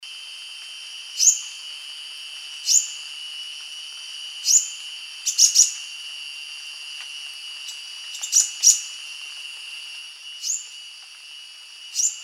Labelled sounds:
Black-naped Monarch (Hypothymis azurea)
- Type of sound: call, song
- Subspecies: consobrina
- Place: Teupah Selatan, Kabupaten Simeulue, Aceh, Indonesia
- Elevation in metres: 60
- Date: 2019-09-01 06:19